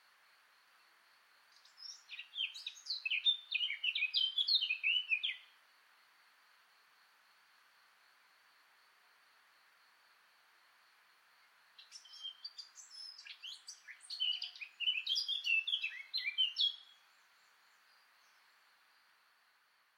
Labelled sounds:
Eurasian Blackcap (Sylvia atricapilla)
- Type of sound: song